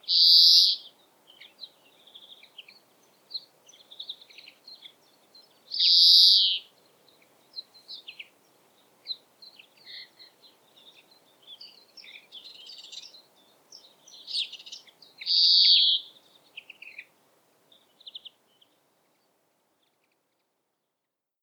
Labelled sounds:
European Greenfinch (Chloris chloris)
- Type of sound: song